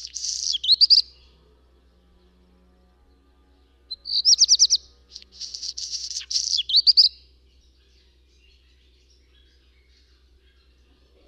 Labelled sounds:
Black Redstart (Phoenicurus ochruros)
- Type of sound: song